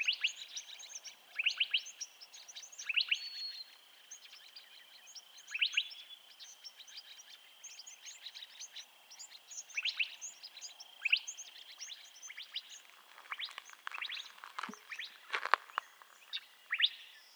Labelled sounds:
Curve-billed Thrasher (Toxostoma curvirostre)
- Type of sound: call